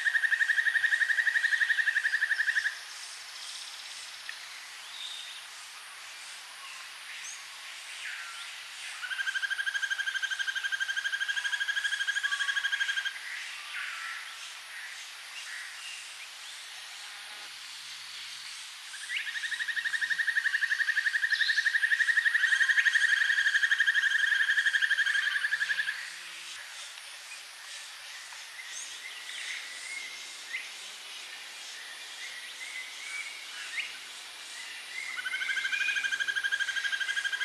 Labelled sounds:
White-necked Puffbird (Notharchus hyperrhynchus)